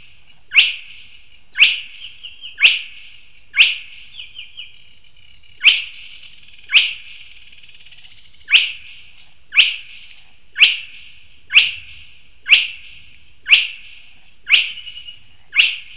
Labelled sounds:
Spotted Crake (Porzana porzana)
- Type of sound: song